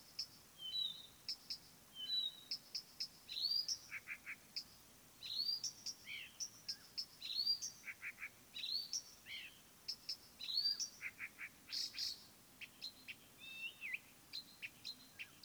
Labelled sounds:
Blyth's Reed Warbler (Acrocephalus dumetorum)
- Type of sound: song